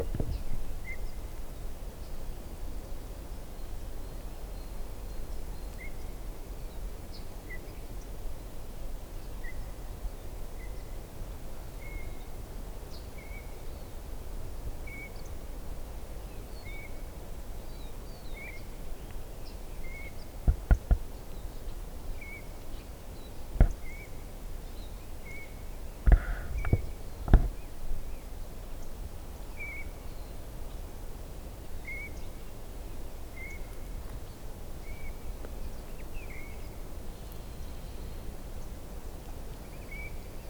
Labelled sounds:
Great Grey Shrike (Lanius excubitor)
- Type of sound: song
- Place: Uppsala, Uppsala län, Sweden
- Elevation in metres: 50
- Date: 2020-03-20 07:00